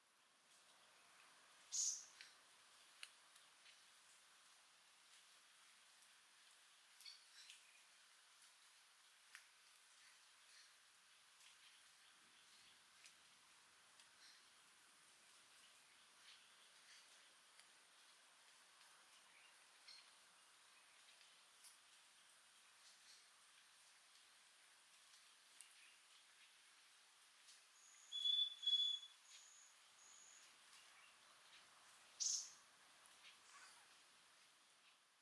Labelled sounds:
Green Hylia (Hylia prasina)
- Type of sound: call, song
- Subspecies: prasina
- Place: Libassa Ecolodge, Margibi, Liberia
- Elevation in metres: 10
- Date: 2015-05-31 11:15
- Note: First calling, then (0:28) singing and again (0:32) calling. Same bird as XC247296